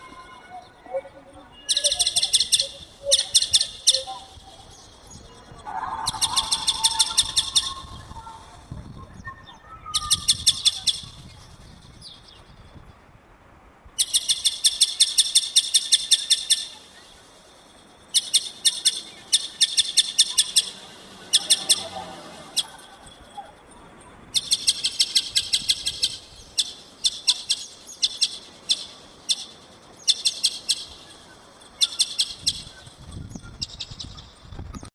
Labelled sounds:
Grey-headed Kingfisher (Halcyon leucocephala)
- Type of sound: song